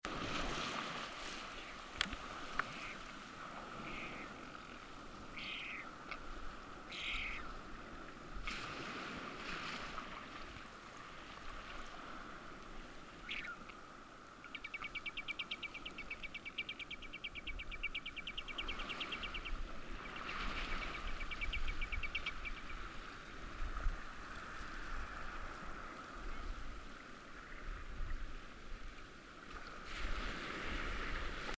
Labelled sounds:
Chubut Steamer Duck (Tachyeres leucocephalus)
- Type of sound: duet, song
- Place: Bahia Bustamante, Garayalde, Chubut, Argentina
- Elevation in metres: 0
- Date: 2010-10-24